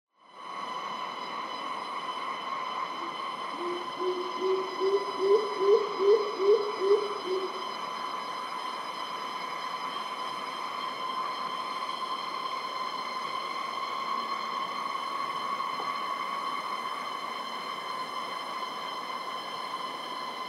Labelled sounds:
Superb Fruit Dove (Ptilinopus superbus)
- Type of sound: song
- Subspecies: superbus
- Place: Near Idam village, West Sepik Province, Papua New Guinea
- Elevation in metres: 110
- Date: 2017-12-06 11:35
- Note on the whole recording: Song variants